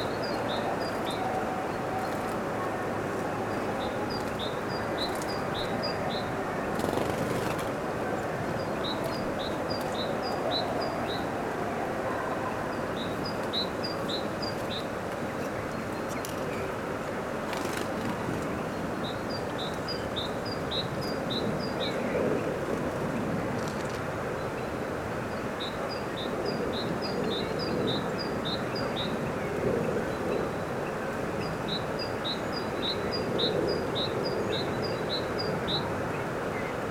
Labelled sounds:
Great Tit (Parus major)
- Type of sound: song